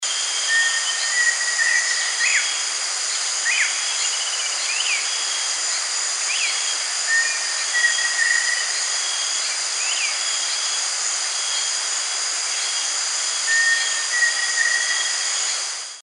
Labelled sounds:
Pheasant Cuckoo (Dromococcyx phasianellus)
- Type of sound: song
- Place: Cristalino Jungle Lodge, MT, Brazil
- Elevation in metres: 250
- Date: 1997-09-03 17:15
- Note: Beside lodge. From pontoon